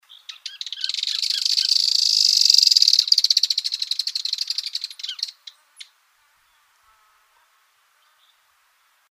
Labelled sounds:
Great Spinetail (Synallaxis hypochondriaca)
- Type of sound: song
- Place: San Marcos, Peru
- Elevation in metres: 2400
- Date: 2010-12-17